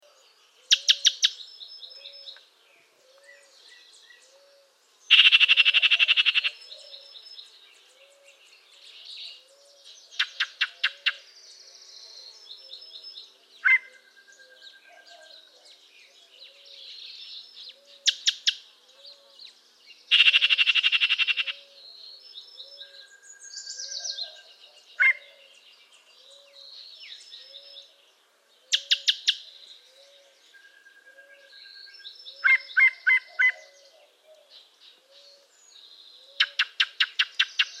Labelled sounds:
Yellow-breasted Chat (Icteria virens)
- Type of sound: song
- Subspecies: auricollis
- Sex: male
- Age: adult
- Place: San Bernardino National Wildlife Refuge, Cochise County, Arizona, United States
- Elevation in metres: 1100
- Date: 2019-05-28 07:58
- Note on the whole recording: it changed trees from one cottonwood to another, but I did not see it happen, so I'm not sure if there was a flight song